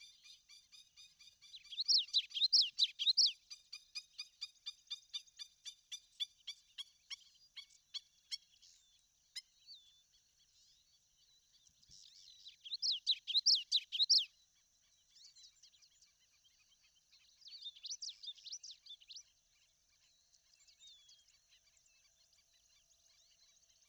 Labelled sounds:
Common Yellowthroat (Geothlypis trichas)
- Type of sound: song